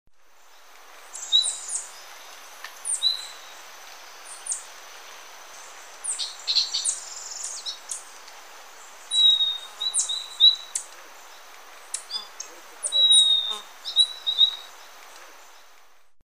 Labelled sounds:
Yellow-collared Chlorophonia (Chlorophonia flavirostris)
- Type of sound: song
- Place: Pichincha: Mindo area, Ecuador
- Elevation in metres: 1600